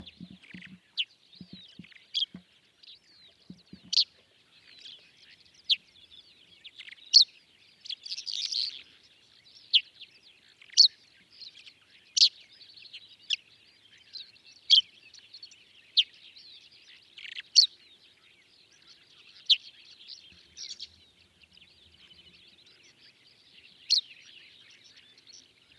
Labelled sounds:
Red-headed Bunting (Emberiza bruniceps)
- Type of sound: call
- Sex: male
- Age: adult
- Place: Kolshengel, Jambıl awdanı, Almatı oblısı, Kazakhstan
- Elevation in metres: 420
- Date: 2009-05-16 06:30